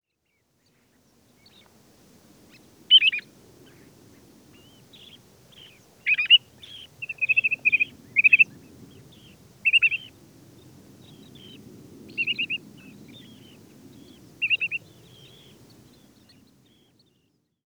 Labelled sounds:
Terek Sandpiper (Xenus cinereus)
- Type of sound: call, flight call
- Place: Jiuduansha Wetland National Nature Reserve, Shanghai, China
- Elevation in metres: 0
- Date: 2023-09-07 18:15